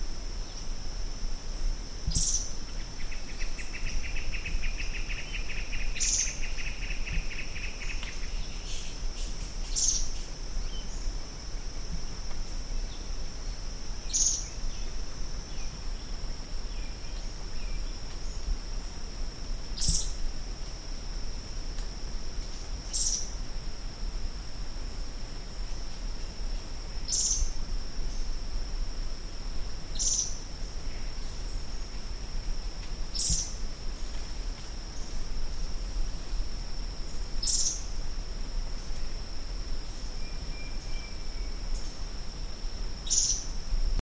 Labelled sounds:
Ochre-breasted Foliage-gleaner (Anabacerthia lichtensteini)
- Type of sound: song